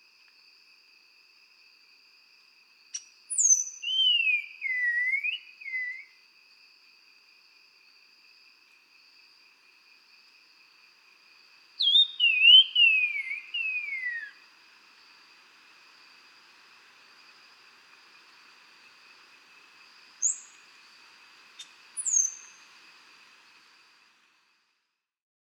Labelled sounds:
Red-and-black Grosbeak (Periporphyrus erythromelas)